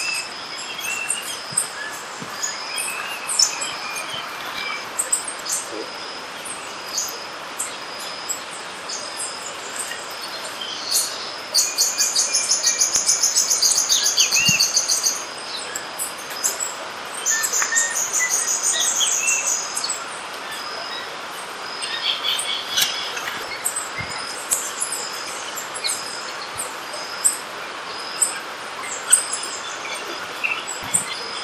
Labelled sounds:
Red-necked Tanager (Tangara cyanocephala)
- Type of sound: song